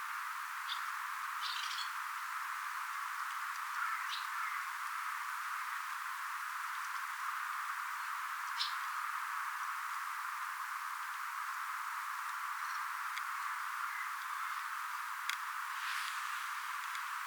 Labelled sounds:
Barn Swallow (Hirundo rustica)
- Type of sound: call